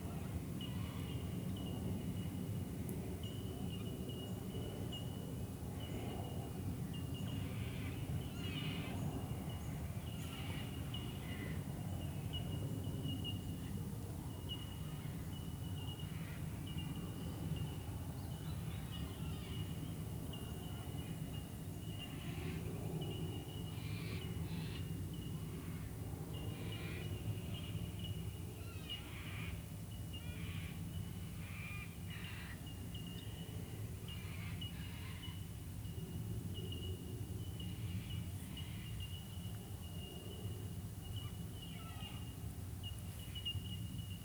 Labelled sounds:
Bell Miner (Manorina melanophrys)
- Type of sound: call